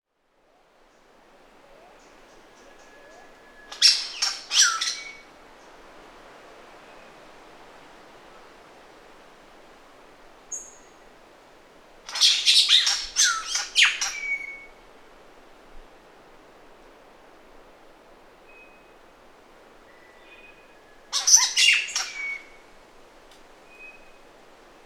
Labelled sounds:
Tooth-billed Bowerbird (Scenopoeetes dentirostris)
- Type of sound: song
- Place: Mt. Lewis, Julatten, Queensland, Australia
- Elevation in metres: 1000
- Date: 2012-09-22 07:00